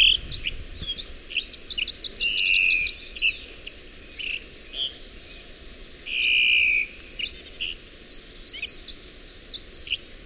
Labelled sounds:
Long-tailed Thrush (Zoothera dixoni)
- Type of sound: song